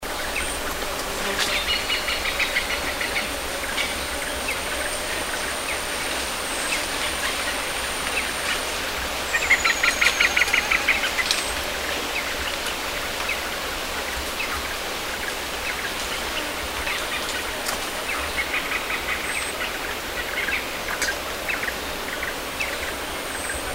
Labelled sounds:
Oriental Pied Hornbill (Anthracoceros albirostris)
- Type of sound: call
- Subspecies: albirostris
- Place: Bo Nok bird blind, Phetchaburi, Thailand
- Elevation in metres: 100
- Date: 2012-01-23